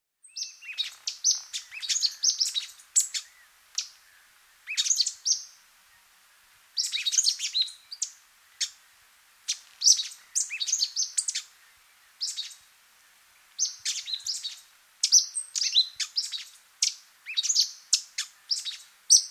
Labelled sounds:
White-vented Euphonia (Euphonia minuta)
- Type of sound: song
- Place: Morro de Calzada, San Martín, Peru
- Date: 2008-01-01 09:45
- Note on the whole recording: ID certainty 100%. (Archiv. tape 524 side A track 103 seq. A)